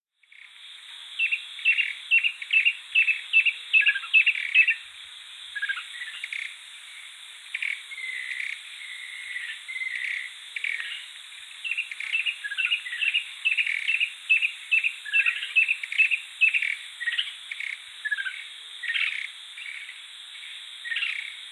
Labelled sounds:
Stripe-chested Antwren (Myrmotherula longicauda)
- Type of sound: song
- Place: Quebrada Upaquihua, San Martín, Peru
- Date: 2008-01-02 10:30
- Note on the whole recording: ID certainty 100%. (Archiv. tape 525 side A track 67 seq. B)